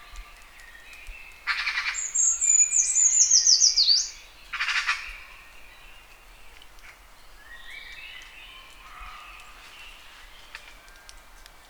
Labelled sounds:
Eurasian Treecreeper (Certhia familiaris)